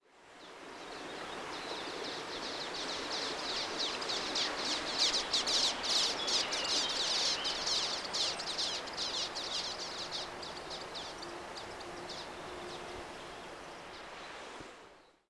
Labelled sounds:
Common Waxbill (Estrilda astrild)
- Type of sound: flight call
- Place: S.Miguel, Açores, Portugal
- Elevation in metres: 400
- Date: 2015-07-04 12:00
- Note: A group of 6 flying by